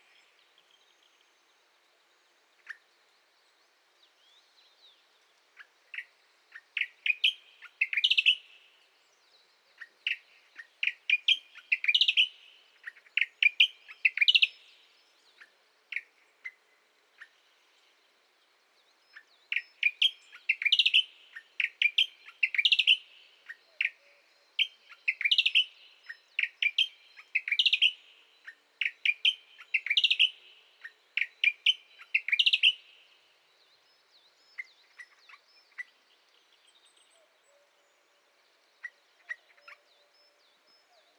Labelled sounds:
Gray's Grasshopper Warbler (Helopsaltes fasciolatus)
- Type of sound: song